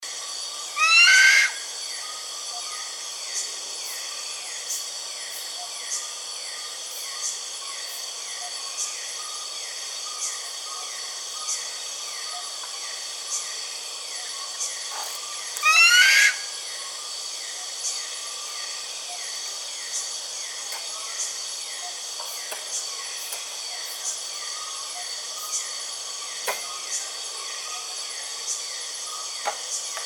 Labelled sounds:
Buffy Fish Owl (Ketupa ketupu)
- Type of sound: call
- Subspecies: ketupu
- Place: Danum Valley, Sabah, Borneo, Malaysia
- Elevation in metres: 160
- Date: 2008-06-27 20:54
- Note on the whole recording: This is the one that's always around the field centre